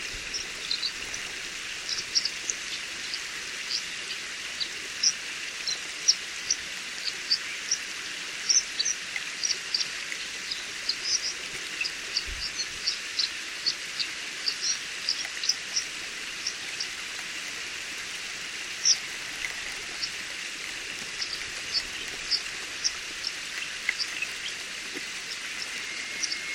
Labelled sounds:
White-throated Dipper (Cinclus cinclus)
- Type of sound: call, song
- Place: Mjelde, Tromsø, Norway
- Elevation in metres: 20
- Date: 2014-04-18 06:30